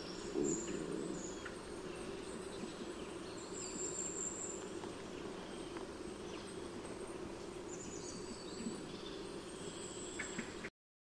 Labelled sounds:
Common Firecrest (Regulus ignicapilla)
- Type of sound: call